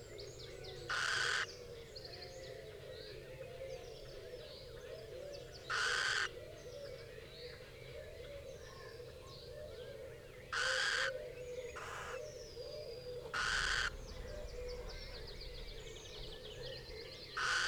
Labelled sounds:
Little Owl (Athene noctua)
- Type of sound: call